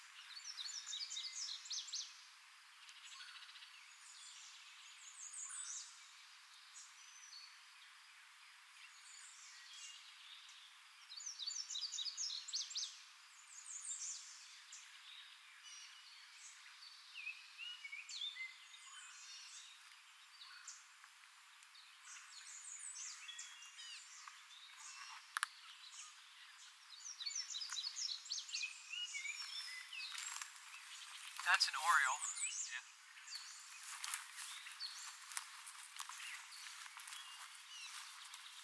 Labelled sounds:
Indigo Bunting (Passerina cyanea)
- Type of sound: song
- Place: Hopewell Township, Mercer County, New Jersey, United States
- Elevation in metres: 40
- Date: 2022-05-27 08:30